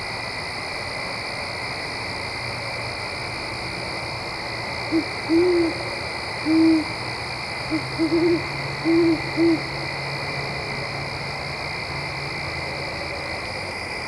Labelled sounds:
Great Horned Owl (Bubo virginianus)
- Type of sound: call